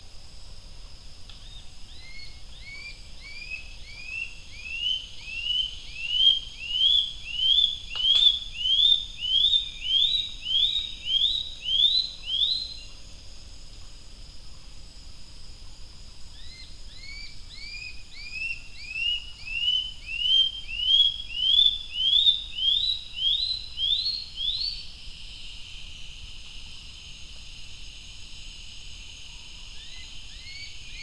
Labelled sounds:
Common Scale-backed Antbird (Willisornis poecilinotus)
- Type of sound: song
- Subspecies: duidae
- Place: Tabajos tracks, Sao Gabriel da Cachoeira, Amazonas, Brazil
- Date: 2006-07-24 06:30
- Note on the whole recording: ID certainty 100%. (Archiv. tape 393 side B track 35 seq. B)